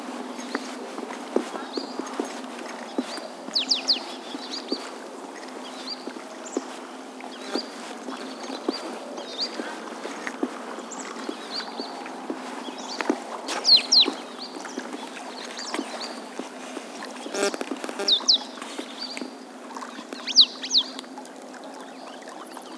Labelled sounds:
African Pied Wagtail (Motacilla aguimp)
- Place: Karatu, Karatu, Arusha Region, Tanzania
- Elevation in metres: 1500
- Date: 2023-04-28 07:00